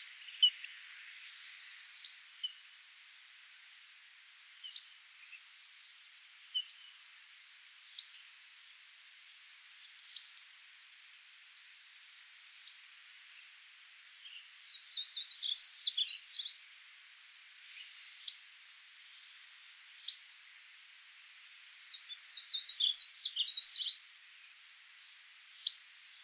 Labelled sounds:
Painted Bunting (Passerina ciris)